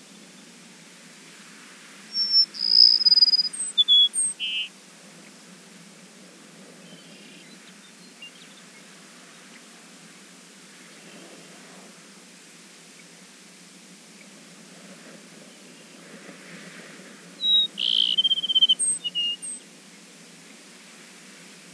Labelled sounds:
Cassin's Sparrow (Peucaea cassinii)
- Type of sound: song